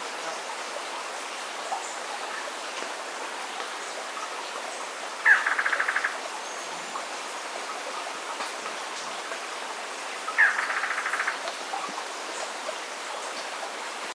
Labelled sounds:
Uniform Antshrike (Thamnophilus unicolor)
- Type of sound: call